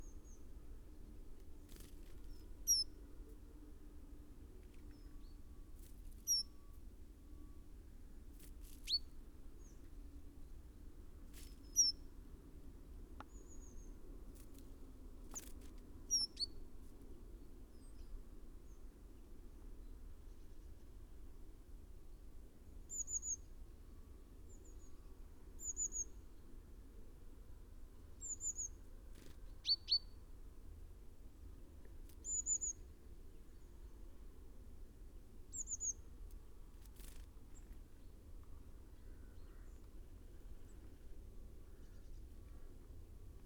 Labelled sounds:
Great Tit (Parus major)
- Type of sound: call
- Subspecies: newtoni
- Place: Ryedale District (near West Lutton), North Yorkshire, England, United Kingdom
- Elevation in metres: 100
- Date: 2019-01-06 08:58